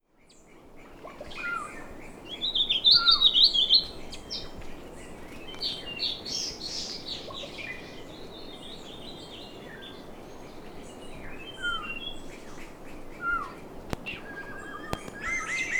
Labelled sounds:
Brown-capped Vireo (Vireo leucophrys)
- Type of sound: song
- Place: San Isidro lodge, Napo, Ecuador
- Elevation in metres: 2200
- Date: 2011-06-11 12:00